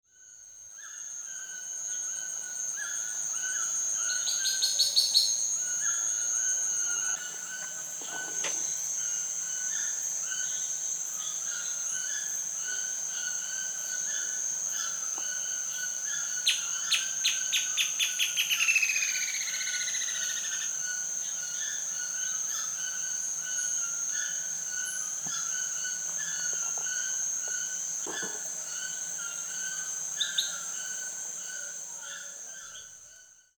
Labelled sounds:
Chestnut-rumped Woodcreeper (Xiphorhynchus pardalotus)
- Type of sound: call, song
- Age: adult
- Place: Manaus, Manaus, Amazonas, Brazil
- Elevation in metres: 70
- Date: 2021-04-04 19:12
- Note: Was vocalizing spontaneously in the deep forest and came very close when it was called and gave some small calls and a song. It was in a tree trunk at a old secondary terra firme forest border, with some lever of disturbance